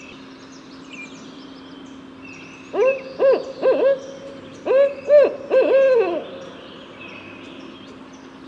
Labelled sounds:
Barred Owl (Strix varia)
- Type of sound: call, song
- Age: adult
- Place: Cow Path Lane, Hollis, Hillsborough County, New Hampshire, United States
- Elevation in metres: 90
- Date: 2021-05-19 05:30